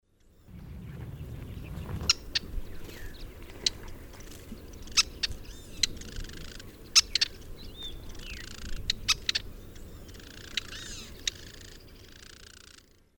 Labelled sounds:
Grey-and-white Tyrannulet (Pseudelaenia leucospodia)
- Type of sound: subsong
- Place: Guayas: "Ecuasal", near Salinas, Santa Elena Peninsula, Ecuador
- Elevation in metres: 10